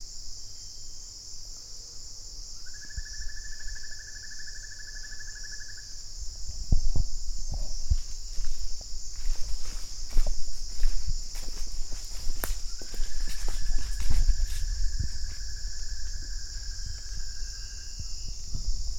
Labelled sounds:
White-necked Puffbird (Notharchus hyperrhynchus)
- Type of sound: song
- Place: Provincia de Maynas, Loreto, Peru
- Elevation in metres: 140
- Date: 2015-06-14 08:00